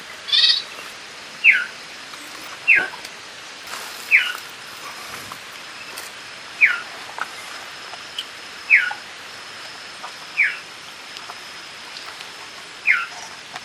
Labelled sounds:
Veery (Catharus fuscescens)
- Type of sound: song
- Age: adult
- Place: Aparecida de Goiânia, Goiás - Serra das areias, Brazil
- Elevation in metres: 1000
- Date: 2020-12-04 7:27